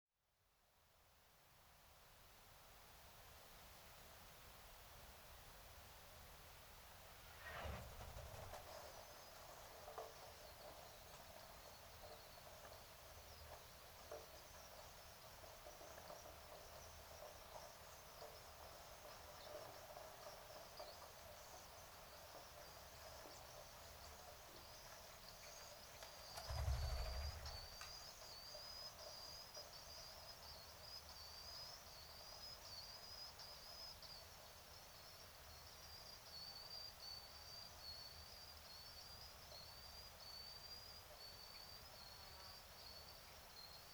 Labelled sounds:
White-rumped Swift (Apus caffer)
- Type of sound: begging call, wings
- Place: Córdoba (near Santa María de Trassierra), Córdoba, Andalucía, Spain
- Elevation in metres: 360
- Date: 2021-08-06